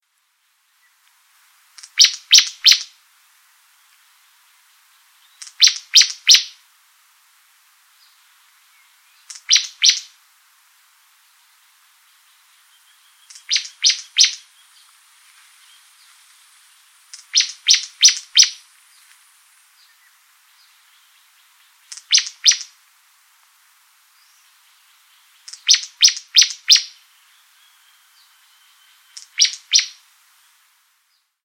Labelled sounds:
Green-backed Camaroptera (Camaroptera brachyura)
- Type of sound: song
- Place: Alexandria forest, Eastern Cape, South Africa
- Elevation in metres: 200
- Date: 2017-01-15 07:53